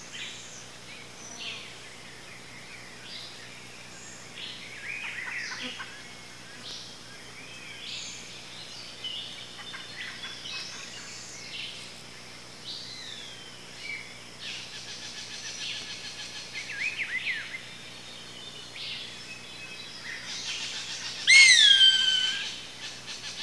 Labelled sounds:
Grey Hawk (Buteo plagiatus)
- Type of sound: call